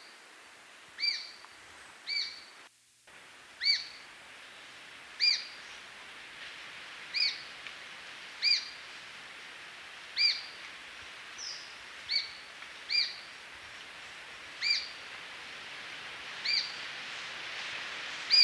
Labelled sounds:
Silvery-flanked Antwren (Myrmotherula luctuosa)
- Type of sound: call